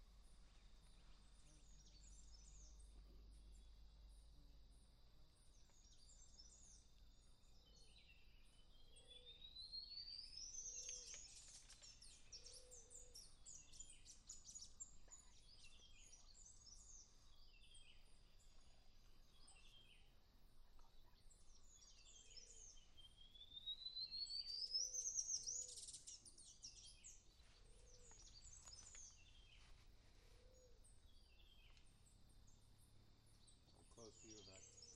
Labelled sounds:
Yungas Warbler (Basileuterus punctipectus)
- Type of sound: song